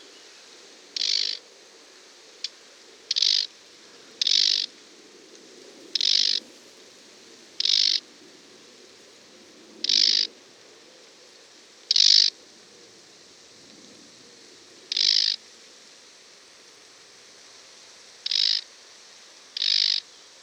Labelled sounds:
Marsh Warbler (Acrocephalus palustris)